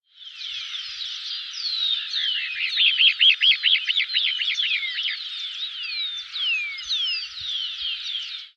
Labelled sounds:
Thick-billed Miner (Geositta crassirostris)
- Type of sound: song
- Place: Lomas de Lachay, Lima, Peru
- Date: 2008-07-23 08:30
- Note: ID certainty 80%. (Archiv. tape 531 side A track 22 seq. A)